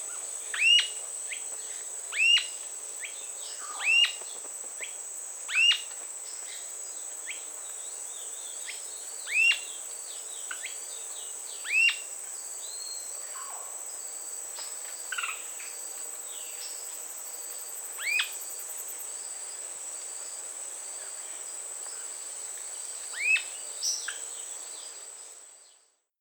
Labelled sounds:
White-chinned Jacamar (Galbula tombacea)
- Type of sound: call
- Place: Reserva Natural Palmarí, Rio Javarí, AM, Brazil
- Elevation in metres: 80
- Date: 2018-09-22 08:00